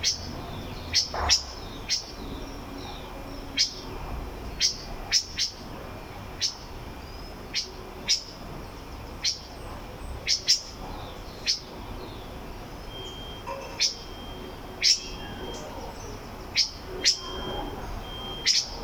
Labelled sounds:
Compact Weaver (Ploceus superciliosus)